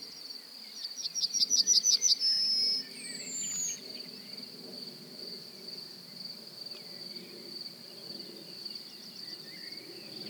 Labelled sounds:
Yellowhammer (Emberiza citrinella)
- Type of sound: song